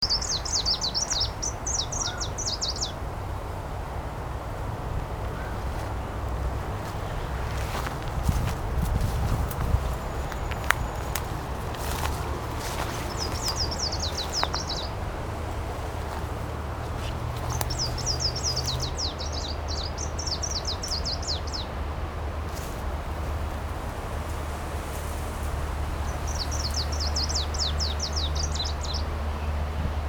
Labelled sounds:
Greenish Warbler (Phylloscopus trochiloides)
- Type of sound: song
- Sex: male
- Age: adult
- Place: Cheboksary, Gorod Cheboksary, Chuvashia Republic, Russian Federation
- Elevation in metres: 180
- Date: 2023-06-29 10:30